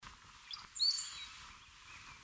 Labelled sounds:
Brown-headed Cowbird (Molothrus ater)
- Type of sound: call
- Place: Bald Mountain Park, South RA, Oakland County, MI, United States
- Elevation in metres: 280
- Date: 2016-05-05 12:30